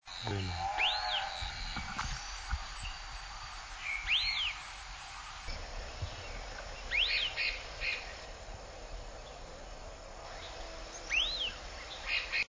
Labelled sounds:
Long-tailed Tyrant (Colonia colonus)
- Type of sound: call, song
- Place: Monte San Pedro Mi, Itapúa Department, Paraguay
- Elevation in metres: 220
- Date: 2001-10-04 18:00
- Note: Calls of one flycatcher perched near a hole in a dead tree. Edge of woodland (cattle is heard)